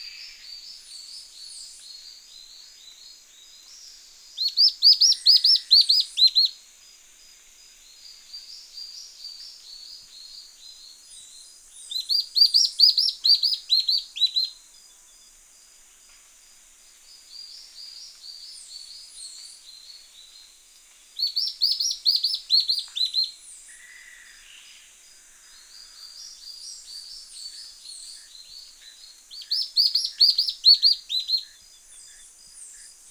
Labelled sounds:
Spot-backed Antbird (Hylophylax naevius)
- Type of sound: song